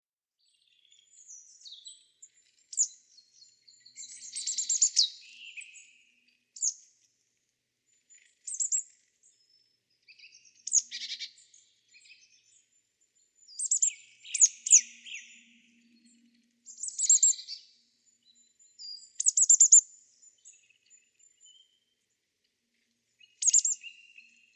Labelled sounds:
Marsh Tit (Poecile palustris)
- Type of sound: call
- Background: Zanglijster)
- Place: Waharday, Luxembourg, Belgium
- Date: 2007-03-16 15:05